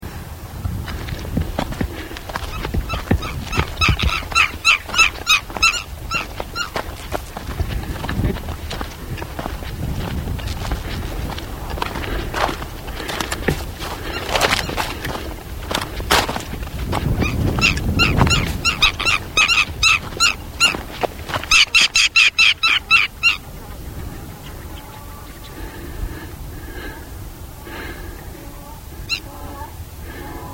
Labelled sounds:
Andean Lapwing (Vanellus resplendens)
- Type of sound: alarm call
- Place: Abra del Cóndor, Serranía Huacayoj, Tarija, Bolivia
- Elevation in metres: 2650
- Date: 1994-11-03 10:30